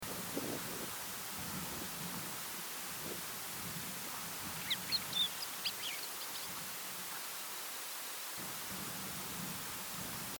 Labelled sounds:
White-throated Bush Chat (Saxicola insignis)
- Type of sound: song
- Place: Barig, stony ridges, Nariinteel, Övörkhangai, Mongolia
- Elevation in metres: 2800
- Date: 2017-05-31 16:55